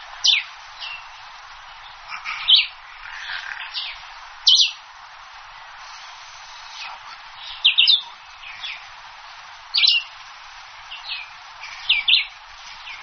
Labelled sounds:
Noronha Vireo (Vireo gracilirostris)
- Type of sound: song